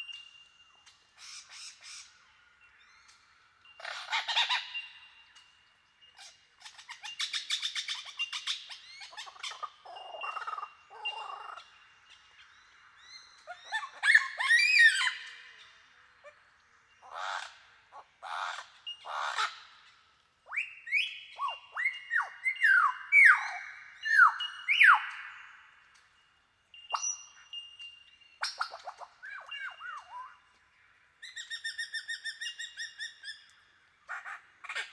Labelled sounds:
Superb Lyrebird (Menura novaehollandiae)